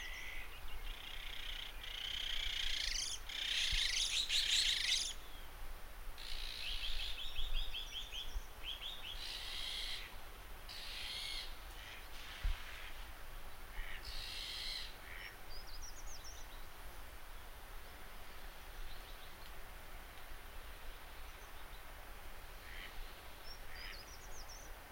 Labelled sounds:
Iberian Magpie (Cyanopica cooki)